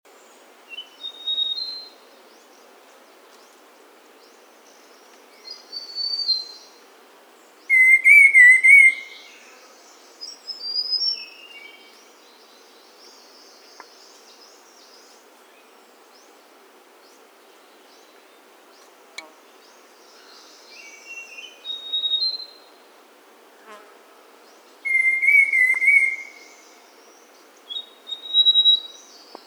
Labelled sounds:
Mountain Tailorbird (Phyllergates cucullatus)
- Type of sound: song
- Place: Mishmi Hills, rd up to Muyudia hotel, Arunachal Pradesh, India
- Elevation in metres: 1900
- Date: 2013-04-09 10:30